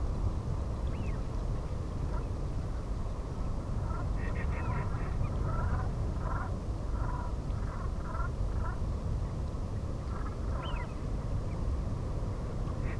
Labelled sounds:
Brant Goose (Branta bernicla)
- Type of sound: call
- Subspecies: bernicla
- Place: Tacumshin Lake (East End), County Wexford, Ireland
- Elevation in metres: 0
- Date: 2023-01-28 23:30
- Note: Passing birds